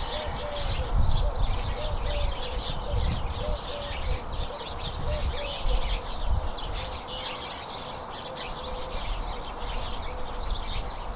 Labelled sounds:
House Sparrow (Passer domesticus)
- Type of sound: call